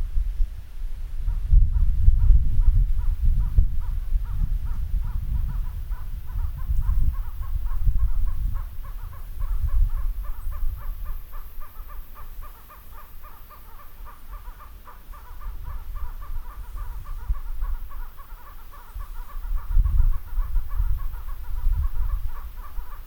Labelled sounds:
Slaty-tailed Trogon (Trogon massena)
- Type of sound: song